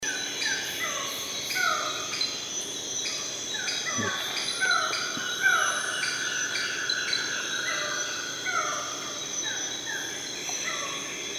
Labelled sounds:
Lined Forest Falcon (Micrastur gilvicollis)
- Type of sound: song
- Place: São Gabriel da Cachoeira, Amazonas, Brazil
- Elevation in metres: 70
- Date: 2004-08-05 06:19